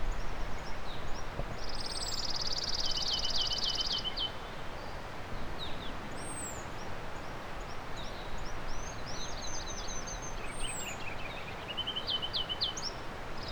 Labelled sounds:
Ruby-crowned Kinglet (Corthylio calendula)
- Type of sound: song